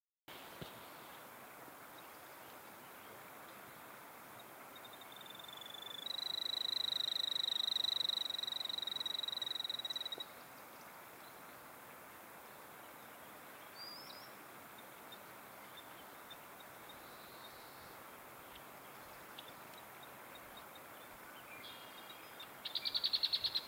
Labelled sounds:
Killdeer (Charadrius vociferus)
- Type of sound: alarm call
- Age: adult
- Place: Kitimat-Stikine B (near South Hazelton), Kitimat-Stikine, British Columbia, Canada
- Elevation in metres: 220
- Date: 2011-05-26 08:54
- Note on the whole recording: Audio: High Pass Filter (80 Hz); normalized. Habitat: artificial wetlands (sewage lagoons) Behavior: distraction display